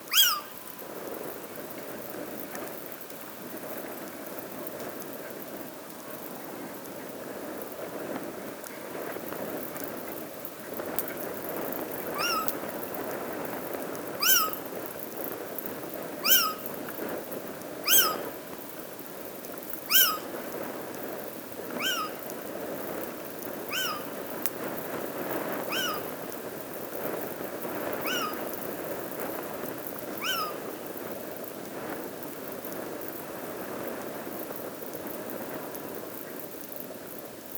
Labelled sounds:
Little Owl (Athene noctua)